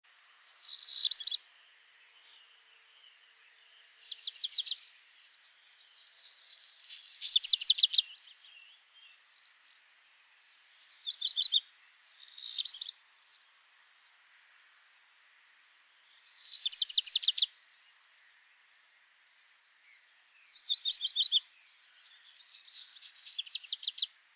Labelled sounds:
Black Redstart (Phoenicurus ochruros)
- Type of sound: song
- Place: Kiesgrube Thaining (near Vilgertshofen), Landsberg am Lech, Oberbayern, Bayern, Germany
- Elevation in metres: 700
- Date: 2019-06-17 07:34